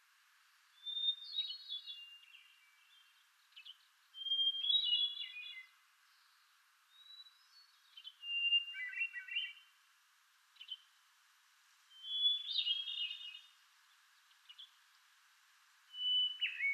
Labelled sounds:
Hermit Thrush (Catharus guttatus)